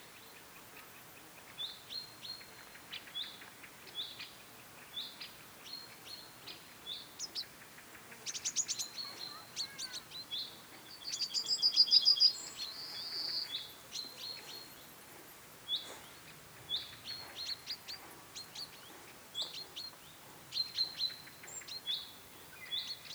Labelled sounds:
Yellowhammer (Emberiza citrinella)
- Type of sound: song